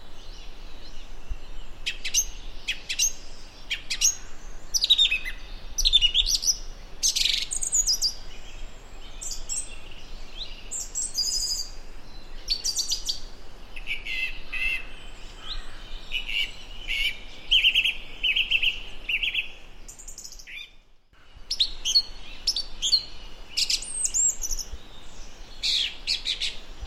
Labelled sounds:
Song Thrush (Turdus philomelos)
- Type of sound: song